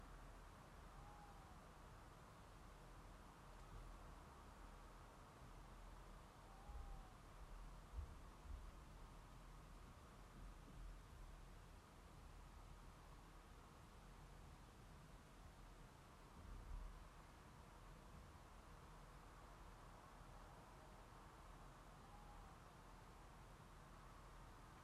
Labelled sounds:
Tawny Owl (Strix aluco)
- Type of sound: song
- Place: Karlstad, Karlstad, Värmlands län, Sweden
- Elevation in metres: 60
- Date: 2020-04-04 23:50